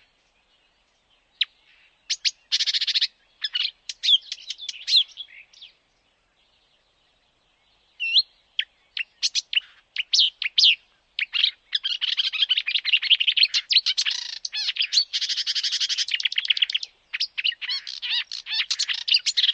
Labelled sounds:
Marsh Warbler (Acrocephalus palustris)